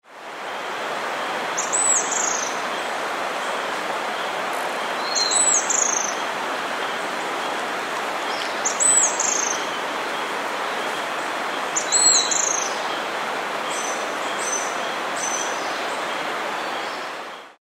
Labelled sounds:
Ashy-headed Tyrannulet (Phyllomyias cinereiceps)
- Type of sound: song
- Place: Parque Regional Ucumari--sector Otun-Cedral, Colombia
- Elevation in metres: 2000
- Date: 2019-03-10 09:00